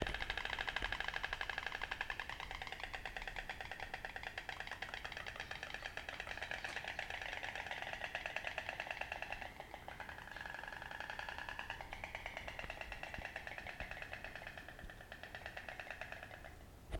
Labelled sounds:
White Stork (Ciconia ciconia)
- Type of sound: call, duet
- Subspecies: ciconia
- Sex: female, male
- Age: adult, nestling
- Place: Novovolodymyrivka, Yelanets'kyi district, Mykolaivs'ka oblast, Ukraine
- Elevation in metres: 80
- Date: 2023-06-06 09:11
- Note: Аудио, Аисты